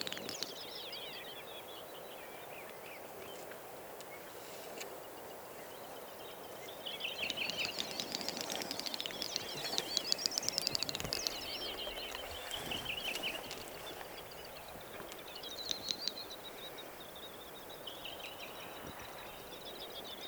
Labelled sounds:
Great Snipe (Gallinago media)
- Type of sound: lekking display male